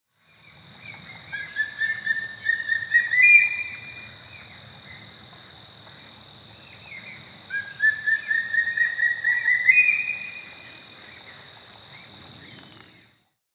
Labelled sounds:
Changeable Hawk-Eagle (Nisaetus cirrhatus)
- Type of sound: song
- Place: Bardiya National Park, Bardiya, Lumbini Province, Nepal
- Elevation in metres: 170
- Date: 2023-02-25 17:00